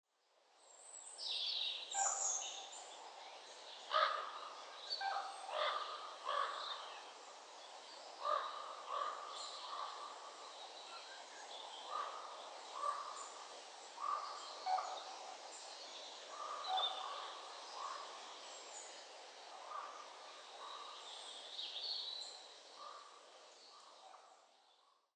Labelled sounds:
Northern Raven (Corvus corax)
- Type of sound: call, flight call
- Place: Gadra bos (near Burgh-Haamstede), Schouwen-Duiveland, Zeeland, Netherlands
- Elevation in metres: 10
- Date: 2023-09-27 17:45